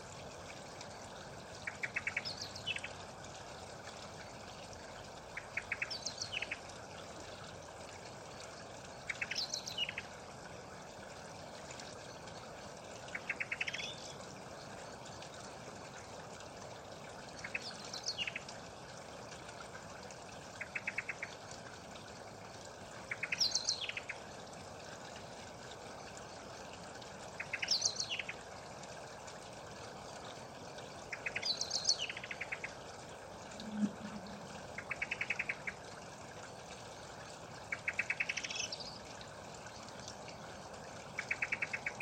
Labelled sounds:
Common Blackbird (Turdus merula)
- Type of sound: alarm call